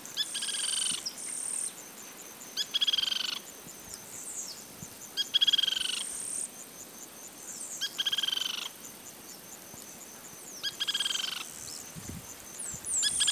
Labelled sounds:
Dark-breasted Spinetail (Synallaxis albigularis)
- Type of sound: song